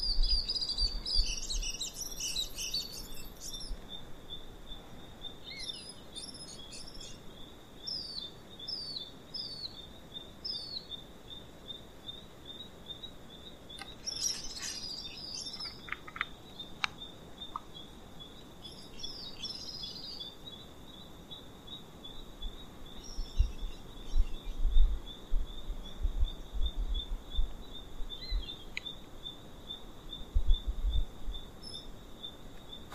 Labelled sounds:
Lemon-browed Flycatcher (Conopias cinchoneti)